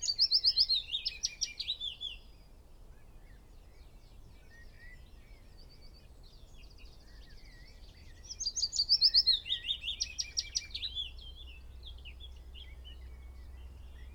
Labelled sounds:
Willow Warbler (Phylloscopus trochilus)
- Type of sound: song